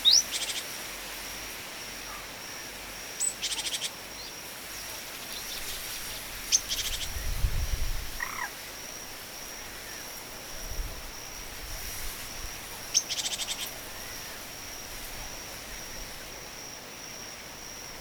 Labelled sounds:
Great Tit (Parus major)
- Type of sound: song